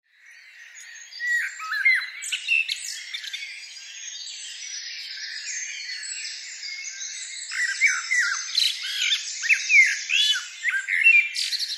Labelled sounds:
Common Blackbird (Turdus merula)
- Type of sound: song
- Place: Clingendael Koeienland, Wassenaar, ZH, Netherlands
- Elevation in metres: 0
- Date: 2014-06-15 04:50